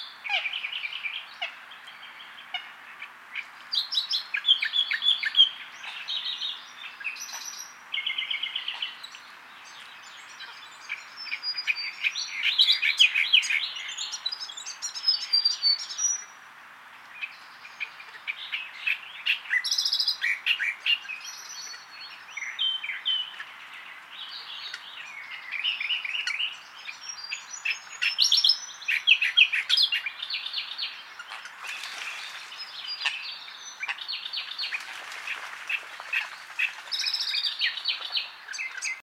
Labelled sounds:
Australian Reed Warbler (Acrocephalus australis)
- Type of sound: song